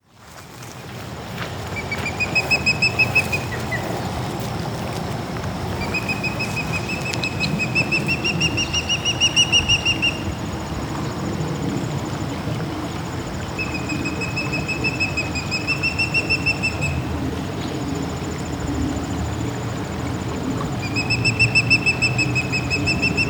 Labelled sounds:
Western Osprey (Pandion haliaetus)
- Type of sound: begging call
- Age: nestling
- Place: Pella Crossing, Boulder Cty, Colorado, United States
- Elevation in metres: 1500
- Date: 2023-08-08 19:22
- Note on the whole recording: Nestling begging adult while both were sitting in the nest